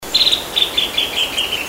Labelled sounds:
Narrow-billed Woodcreeper (Lepidocolaptes angustirostris)
- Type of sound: song
- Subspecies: certhiolus
- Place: Las Maderas, Jujuy, Argentina
- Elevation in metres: 600
- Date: 2009-03-15